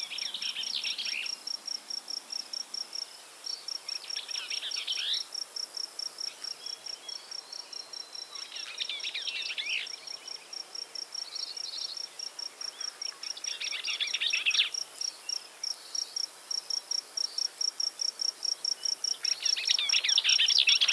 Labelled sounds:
Bell's Vireo (Vireo bellii)
- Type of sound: song